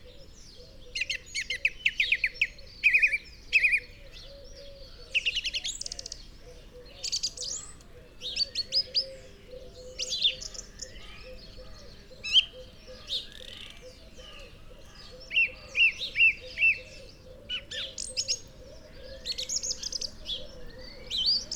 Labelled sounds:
Song Thrush (Turdus philomelos)
- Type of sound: song